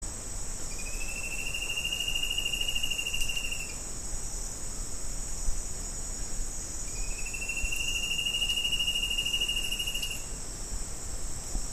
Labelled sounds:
Humaita Antbird (Myrmelastes humaythae)
- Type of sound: song
- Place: Linha C-30, Canutama, AM, Brazil
- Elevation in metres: 90
- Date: 2017-07-12 09:00